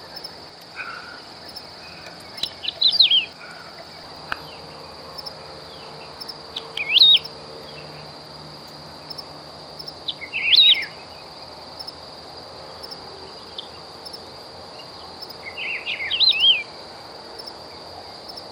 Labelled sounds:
Wedge-tailed Grass Finch (Emberizoides herbicola)
- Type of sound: song